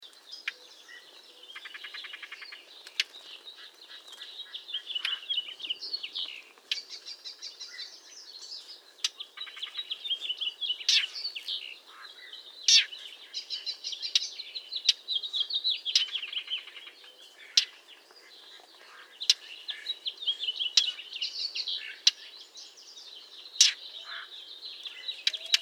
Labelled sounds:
Yellow-breasted Chat (Icteria virens)
- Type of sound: call
- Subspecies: auricollis
- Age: adult, nestling
- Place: San Bernardino National Wildlife Refuge, Cochise County, Arizona, United States
- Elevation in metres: 1100
- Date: 2020-07-03 12:47
- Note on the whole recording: juvenile, a tiny brown thing with a huge orange bill, giving ticks and one kind of rasp, then the worried adult giving a different tick and some wing claps when it moved in the thicket, perhaps trying to distract me; another adult singing in background; purely adult tick notes after 0:45